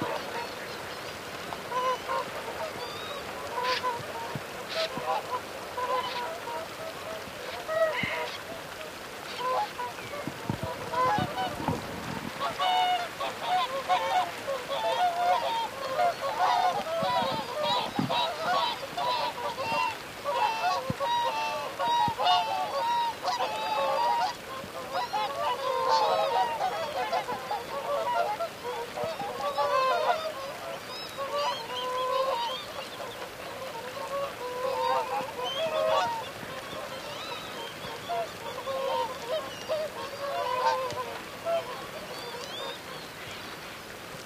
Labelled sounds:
Whooper Swan (Cygnus cygnus)
- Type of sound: call